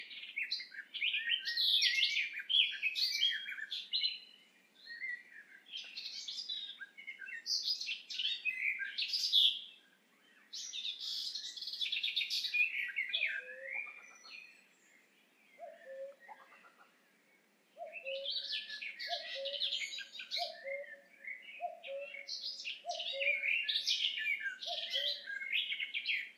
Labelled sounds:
Garden Warbler (Sylvia borin)
- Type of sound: song
- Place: Oder-Spree (near Spreenhagen), Brandenburg, Germany
- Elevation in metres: 40
- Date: 2020-07-12 04:14